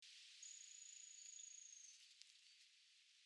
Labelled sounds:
White-barred Piculet (Picumnus cirratus)
- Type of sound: song
- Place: Pista Claudio Cautinho, Rio de Janeiro, Brazil
- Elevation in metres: 10
- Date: 2016-11-05 14:10